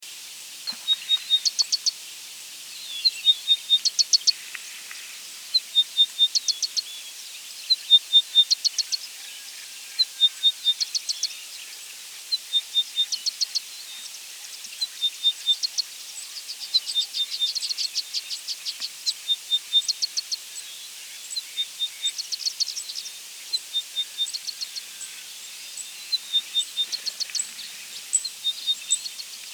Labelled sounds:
Cloud Cisticola (Cisticola textrix)
- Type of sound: song
- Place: Vlaklaagte Grasslands, Bronkhorstspruit, Gauteng, South Africa
- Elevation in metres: 1400
- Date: 2016-12-31 07:00
- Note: A bird displaying way, way up in the sky (living up to its name). Above short, open grassland. Quite soft, so recording amplified somewhat